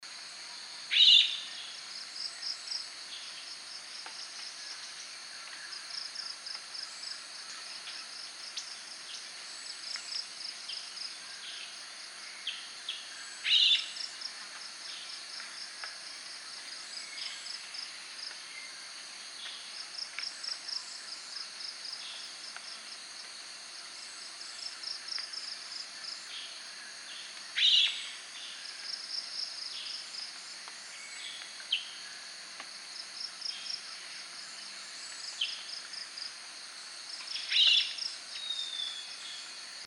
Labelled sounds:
Bar-bellied Cuckooshrike (Coracina striata)
- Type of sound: call, flight call
- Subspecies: simalurensis
- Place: Teupah Selatan, Kabupaten Simeulue, Aceh, Indonesia
- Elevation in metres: 60
- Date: 2019-08-31 06:42